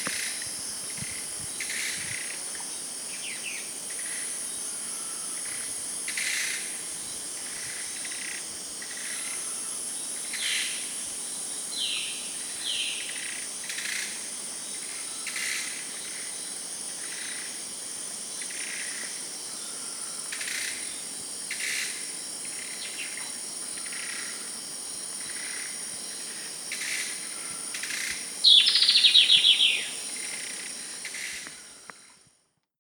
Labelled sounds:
Yellow-crowned Elaenia (Myiopagis flavivertex)